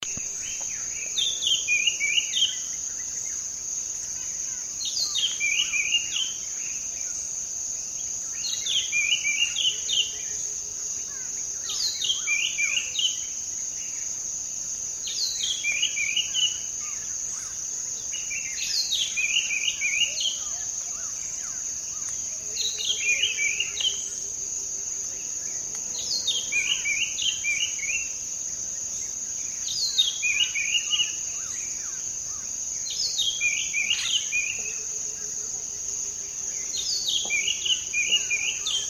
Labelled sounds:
White-browed Scrub Robin (Cercotrichas leucophrys)
- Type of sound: song
- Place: Lusaka East Forest Reserve, Zambia
- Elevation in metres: 1300
- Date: 2014-12-24 07:00